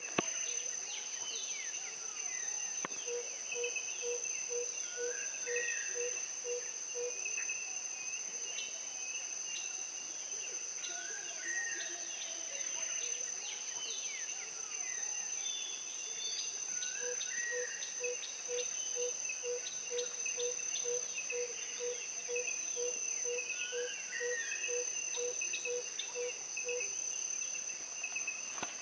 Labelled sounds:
Hairy-breasted Barbet (Tricholaema hirsuta)
- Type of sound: call
- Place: Kakum NP (walkway), Ghana
- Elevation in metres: 220
- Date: 2018-04-25 06:30